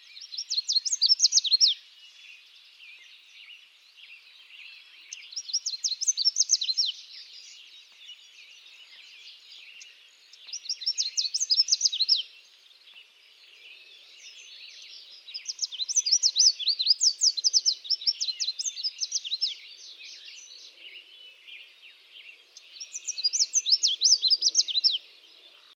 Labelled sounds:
Red-faced Warbler (Cardellina rubrifrons)